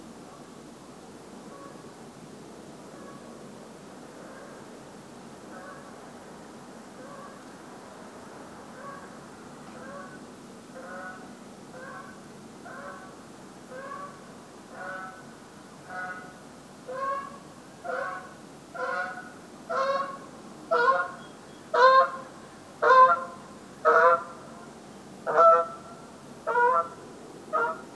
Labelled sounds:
Canada Goose (Branta canadensis)
- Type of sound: call, flight call, nocturnal flight call
- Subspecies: canadensis
- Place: Knott End-on-Sea, Fylde, Lancashire, England, United Kingdom
- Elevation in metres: 0
- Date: 2017-03-24 22:55